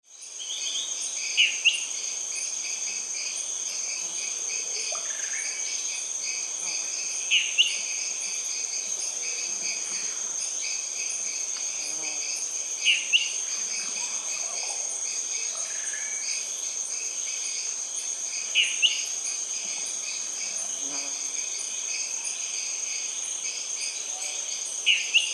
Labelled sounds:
Dwarf Tyrant-Manakin (Tyranneutes stolzmanni)
- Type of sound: song
- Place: Pantiacolla Lodge, Madre de Dios, Peru
- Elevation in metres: 420
- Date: 2019-09-27 15:32